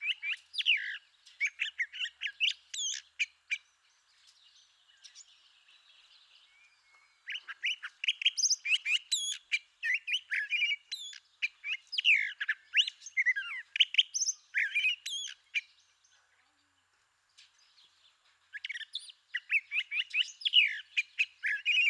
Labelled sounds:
Curve-billed Thrasher (Toxostoma curvirostre)
- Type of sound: song